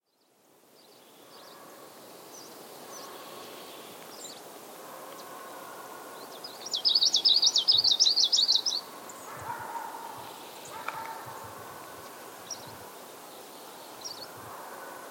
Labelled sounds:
Two-barred Warbler (Phylloscopus plumbeitarsus)
- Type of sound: song
- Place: Rechka Mishiha village at Baikal Ringing Station, Tankhoy, Irkutsk, Russian Federation
- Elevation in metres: 460
- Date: 2019-06-07 06:00